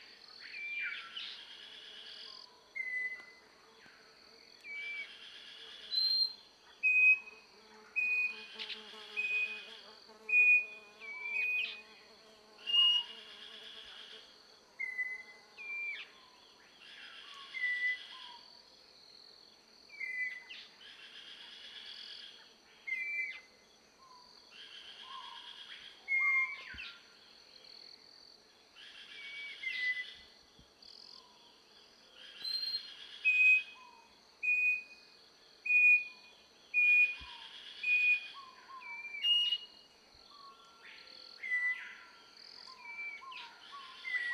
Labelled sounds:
Southern Nightingale-Wren (Microcerculus marginatus)
- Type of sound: song